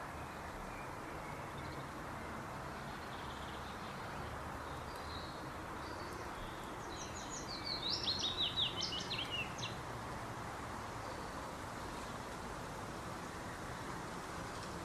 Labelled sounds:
Willow Warbler (Phylloscopus trochilus)
- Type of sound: song